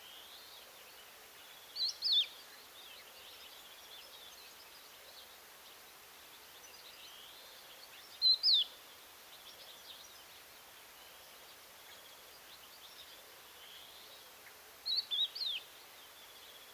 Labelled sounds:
Crested Lark (Galerida cristata)
- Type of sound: flight call
- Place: Córdoba (near Santa Cruz), Córdoba, Andalucía, Spain
- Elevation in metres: 280
- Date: 2022-07-06